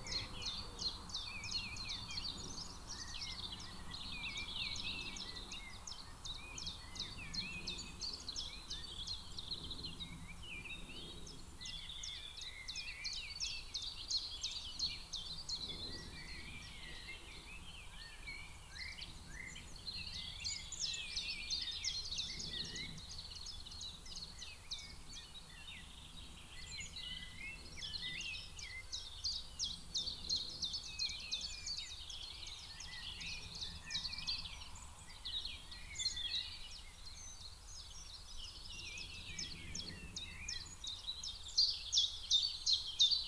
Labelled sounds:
Common Chiffchaff (Phylloscopus collybita)
- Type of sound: song